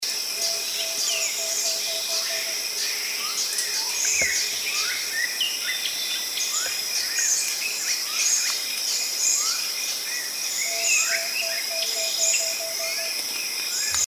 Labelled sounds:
Yellow-spotted Barbet (Buccanodon duchaillui)
- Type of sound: song
- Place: Atewa Range, Sagyimase, Ghana
- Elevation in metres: 600
- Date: 2010-03-10